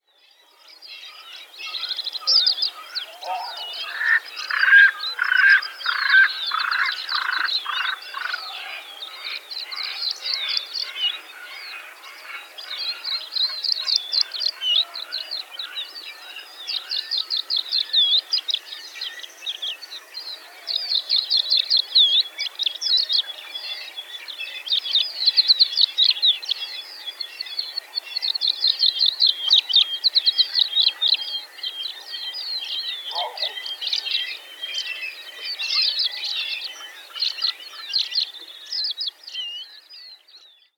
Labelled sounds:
Melodious Lark (Mirafra cheniana)
- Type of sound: song, baboon just after start of clip
- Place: City of Matlosana, Southern DC, North West, South Africa
- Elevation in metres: 1400
- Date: 2020-11-07 05:00